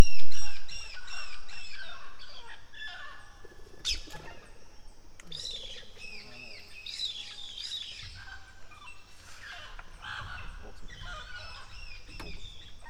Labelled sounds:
White-bellied Parrot (Pionites leucogaster)
- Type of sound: call
- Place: Manu Wildlife Centre, Madre de Dios, Peru
- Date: 2006-08-07 06:40
- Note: track T945. Habitat: Terra firme. Weather: Clear. Perch height: 30m. Distance to observer: 40m. Id-ed by: Sight. Sex of main vocalizer: ?. Number vocalizing: 3+